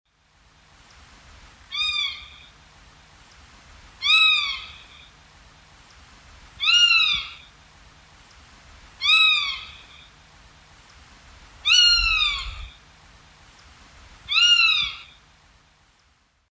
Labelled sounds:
Black-and-chestnut Eagle (Spizaetus isidori)
- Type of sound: call
- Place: Napo: 'Cabañas San Isidro', 1-2 km SW Cosanga, Ecuador
- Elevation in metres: 2100